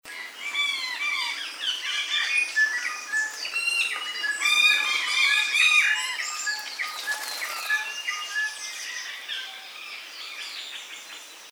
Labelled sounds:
Tui (Prosthemadera novaeseelandiae)
- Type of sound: call, song
- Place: Tiritiri Matangi Island, New Zealand
- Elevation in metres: 60
- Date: 2015-11-25 11:30